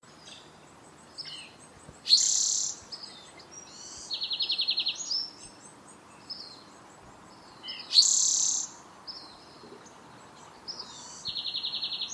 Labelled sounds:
Spotted Towhee (Pipilo maculatus)
- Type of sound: song
- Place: Putah Creek Riparian Area, Davis, Yolo Cty, California, United States
- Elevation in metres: 20
- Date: 2019-08-16 08:00